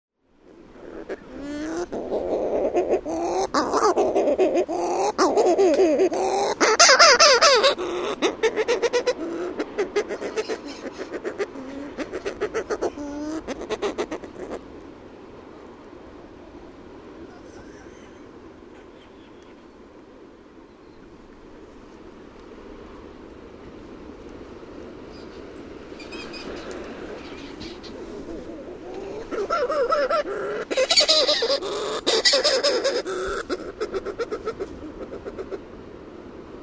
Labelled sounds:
Short-tailed Shearwater (Ardenna tenuirostris)
- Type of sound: call
- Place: The Neck Rookery, Bruny, Tasmania, Australia
- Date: 2023-10-30 20:00